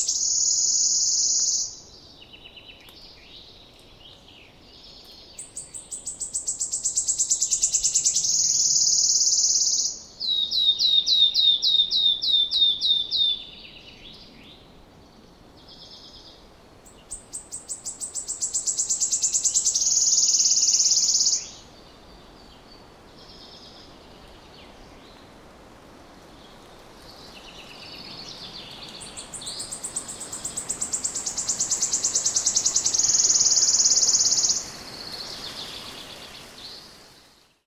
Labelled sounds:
Wood Warbler (Phylloscopus sibilatrix)
- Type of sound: song